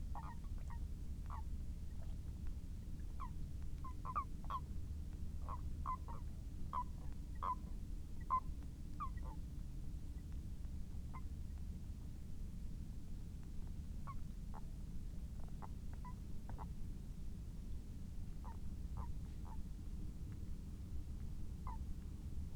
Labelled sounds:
Common Toad (Bufo bufo)
- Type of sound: advertisement call